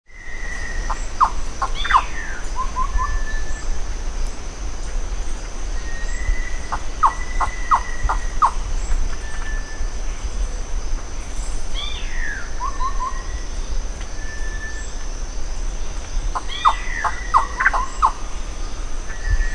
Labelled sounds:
Manu Antbird (Cercomacra manu)
- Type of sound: song
- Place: Pantiacolla Lodge, Manu, Madre de Dios, Peru
- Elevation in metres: 450
- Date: 2010-10-05 06:55
- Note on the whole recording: Mostly male; a few short responses from female